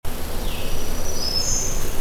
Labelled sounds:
Black-throated Green Warbler (Setophaga virens)
- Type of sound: song
- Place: Appalachian Cove, Travelers Rest, Greenville County, South Carolina, United States
- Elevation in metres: 550
- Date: 2017-05-22 07:00
- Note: Mixed Hardwood. Upper canopy. I can't quite seem to figure this one out. Thanks for any help. Gary